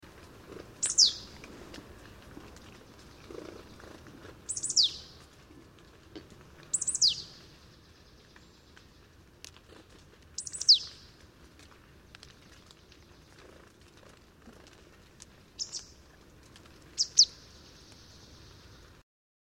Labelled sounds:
Marsh Tit (Poecile palustris)
- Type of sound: call
- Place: Joyeux, Ain, Auvergne-Rhône-Alpes, France
- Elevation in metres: 280
- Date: 2018-12-23 10:00